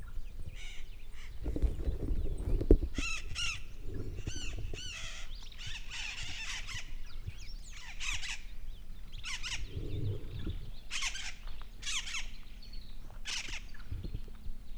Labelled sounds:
Blue-crowned Parakeet (Thectocercus acuticaudatus)
- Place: Capilla del Carmen, Pocho, Córdoba, Argentina
- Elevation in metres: 340
- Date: 2022-12-19 06:00